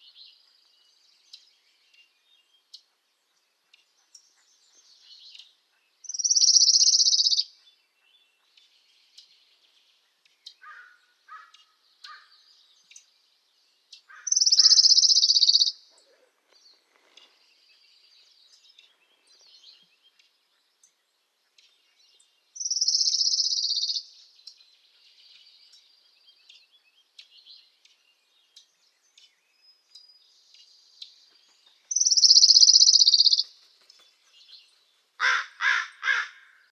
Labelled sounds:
Orange-crowned Warbler (Leiothlypis celata)
- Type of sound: song